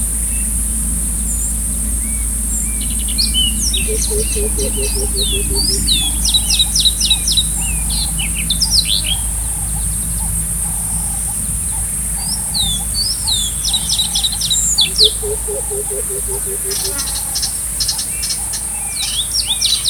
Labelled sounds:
Senegal Coucal (Centropus senegalensis)
- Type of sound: call